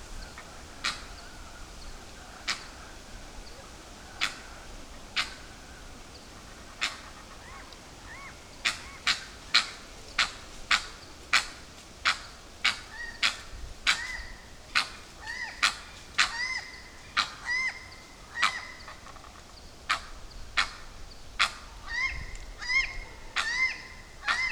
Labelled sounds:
Limpkin (Aramus guarauna)
- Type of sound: alarm call